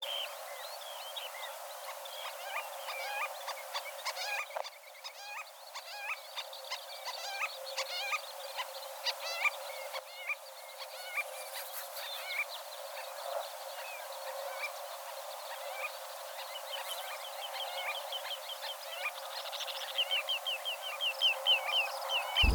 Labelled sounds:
White-tailed Lapwing (Vanellus leucurus)
- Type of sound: call
- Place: Kazaly District, Kyzylorda Province, Kazakhstan
- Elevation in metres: 90
- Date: 2014-05-16 06:00